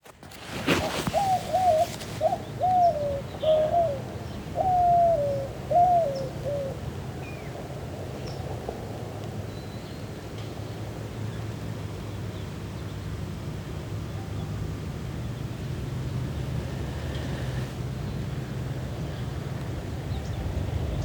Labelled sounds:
White-winged Dove (Zenaida asiatica)
- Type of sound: song
- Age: adult
- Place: Todos Santos, La Paz, Baja California Sur, Mexico
- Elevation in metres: 20
- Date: 2023-02-23 8:18
- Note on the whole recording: natural vocalization from on top of a century flower stalk